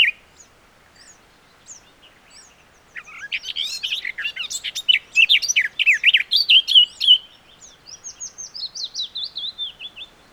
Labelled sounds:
Garden Warbler (Sylvia borin)